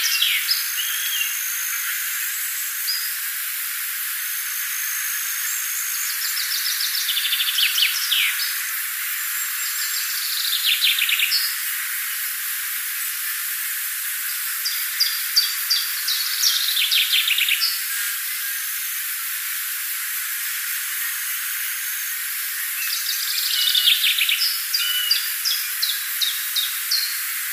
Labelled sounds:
Common Buzzard (Buteo buteo)
- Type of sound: call